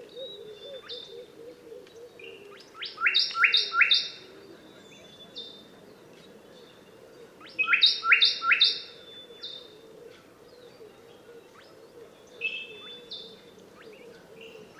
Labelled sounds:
Melanesian Whistler (Pachycephala chlorura)
- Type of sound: song